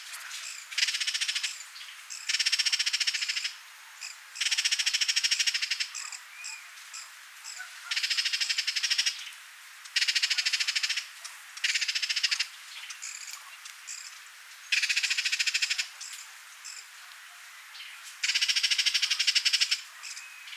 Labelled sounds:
Streak-backed Oriole (Icterus pustulatus)
- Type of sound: call
- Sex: male
- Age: adult
- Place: Buenavista de Cuéllar, Buenavista de Cuéllar, Guerrero, Mexico
- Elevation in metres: 1300
- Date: 2019-12-25 08:30
- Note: tascam DR-100mk3